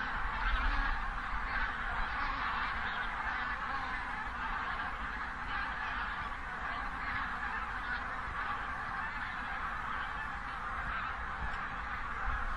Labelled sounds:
Taiga Bean Goose (Anser fabalis)
- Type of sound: flight call